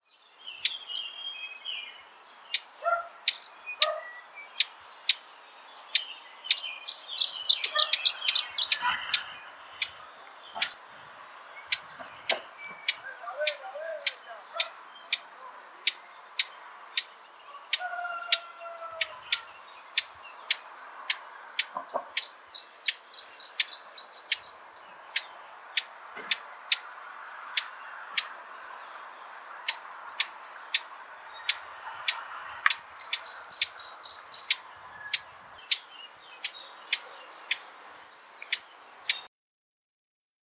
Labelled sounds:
Eurasian Blackcap (Sylvia atricapilla)
- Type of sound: call
- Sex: female
- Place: Teno (near Los Silos), Santa Cruz de Tenerife, Canarias, Spain
- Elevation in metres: 550
- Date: 2017-04-12 07:47